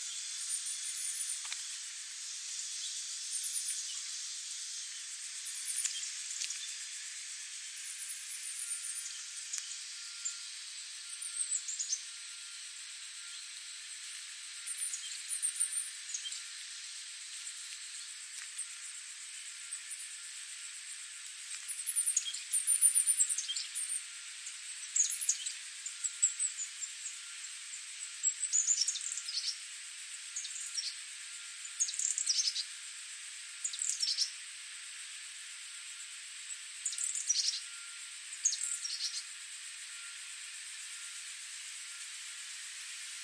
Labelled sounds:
Carolina Chickadee (Poecile carolinensis)
- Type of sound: call